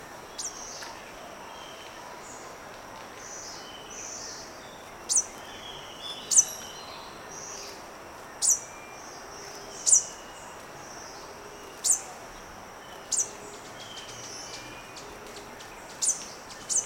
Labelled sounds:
Purple-rumped Sunbird (Leptocoma zeylonica)
- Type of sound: call
- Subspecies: zeylonica
- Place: Kitulgala, Kegalle, Sabaragamuwa Province, Sri Lanka
- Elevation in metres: 80
- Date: 2016-12-01 07:30